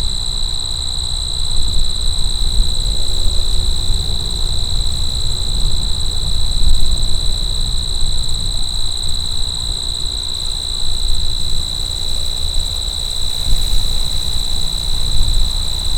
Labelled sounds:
Black-horned tree cricket (Oecanthus nigricornis)
- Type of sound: calling song